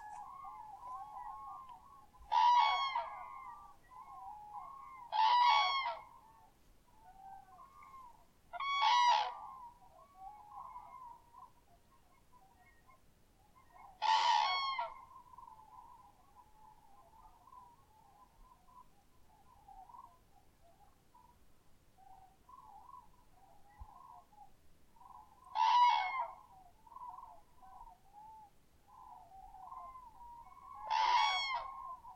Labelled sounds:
Common Crane (Grus grus)
- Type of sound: call